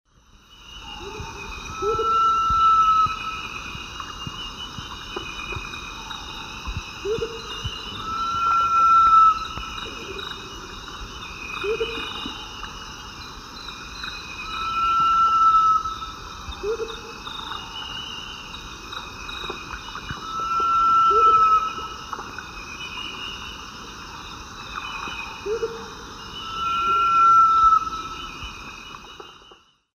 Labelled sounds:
Sunbittern (Eurypyga helias)
- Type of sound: song
- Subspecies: helias
- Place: Sucumbíos: Imuyacocha (Lagartococha), Ecuador
- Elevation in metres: 190